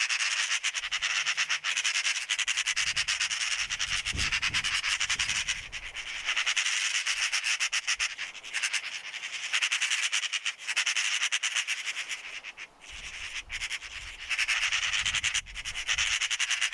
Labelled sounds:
Eurasian Magpie (Pica pica)
- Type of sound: call